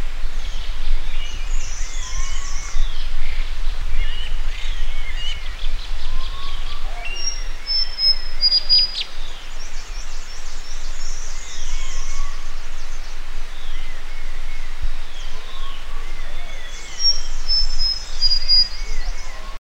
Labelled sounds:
Large-billed Leaf Warbler (Phylloscopus magnirostris)
- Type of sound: song